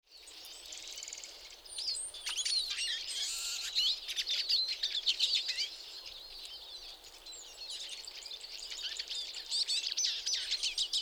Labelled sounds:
Eurasian Siskin (Spinus spinus)
- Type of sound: call, song
- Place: Gmina Lipowiec Kościelny, mławski, mazowieckie, Poland
- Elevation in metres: 150
- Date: 2017-02-13 10:00
- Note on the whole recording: Feeding flock